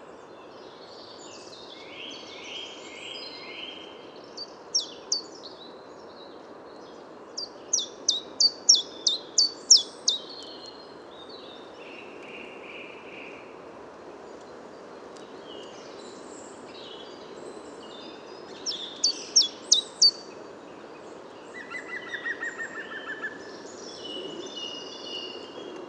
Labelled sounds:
Common Chiffchaff (Phylloscopus collybita)
- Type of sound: song